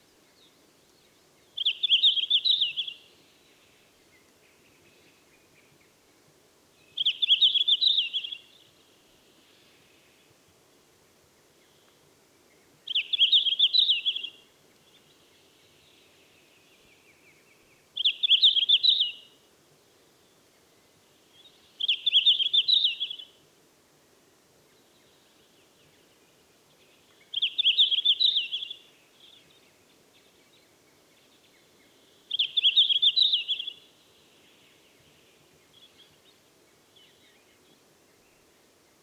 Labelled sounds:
Red-flanked Bluetail (Tarsiger cyanurus)
- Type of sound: song
- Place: Iivaara, Kuusamo, Finland
- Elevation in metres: 380
- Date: 2008-06-07 03:23
- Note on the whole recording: Second bird of two (first XC644037)